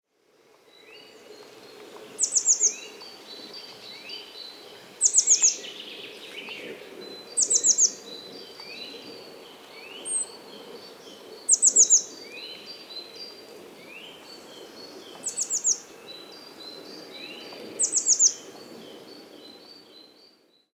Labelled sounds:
Eurasian Blue Tit (Cyanistes caeruleus)
- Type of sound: call
- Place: Naturpark Stromberg-Heuchelberg, Baden-Württemberg, Germany
- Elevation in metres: 400
- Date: 2015-03-09
- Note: Foraging in young deciduous tree. Morning in mixed forest